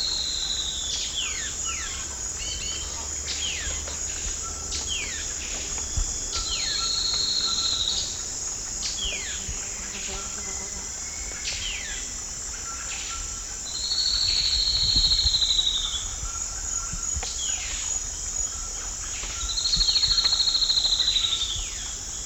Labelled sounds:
Spot-winged Antbird (Myrmelastes leucostigma)
- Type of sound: song